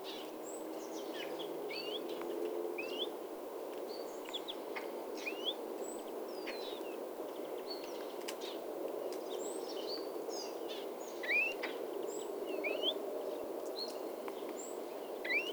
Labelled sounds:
European Greenfinch (Chloris chloris)